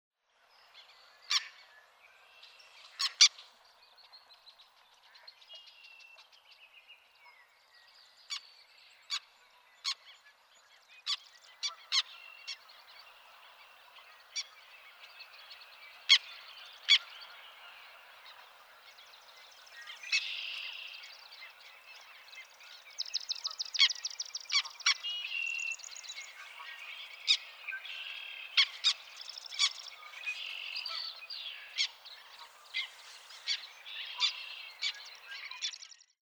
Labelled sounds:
Black Tern (Chlidonias niger)
- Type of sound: flight call
- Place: Horicon Marsh, Dodge Co, Wisconsin, United States
- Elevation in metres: 260
- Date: 2011-05-19 13:10